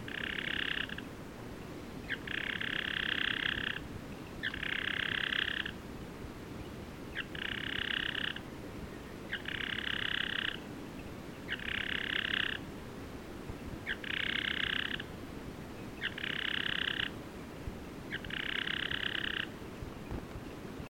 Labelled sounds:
Paramo Tapaculo (Scytalopus opacus)
- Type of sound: song